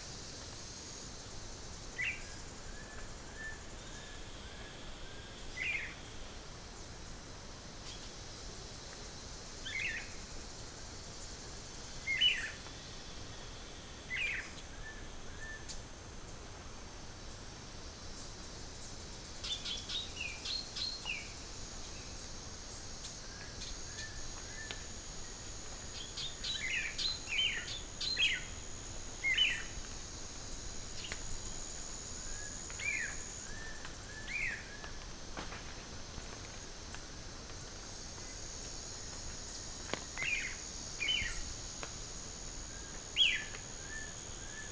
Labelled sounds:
Scarlet-rumped Cacique (Cacicus microrhynchus)
- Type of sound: song